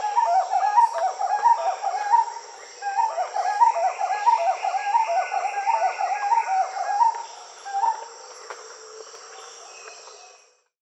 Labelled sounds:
Marbled Wood Quail (Odontophorus gujanensis)
- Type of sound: duet